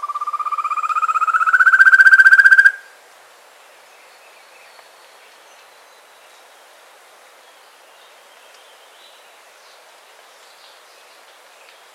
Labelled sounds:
Rufous-tailed Antthrush (Chamaeza ruficauda)
- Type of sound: song